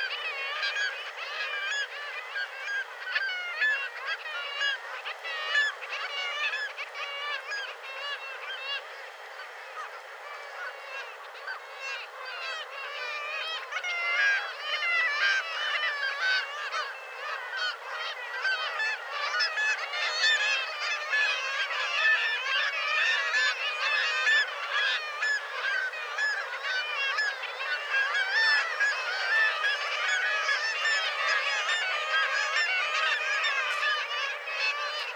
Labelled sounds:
Black-legged Kittiwake (Rissa tridactyla)
- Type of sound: call